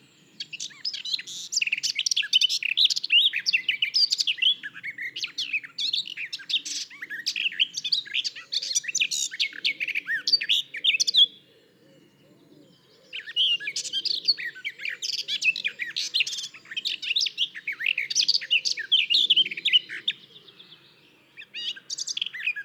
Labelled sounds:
Garden Warbler (Sylvia borin)
- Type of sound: song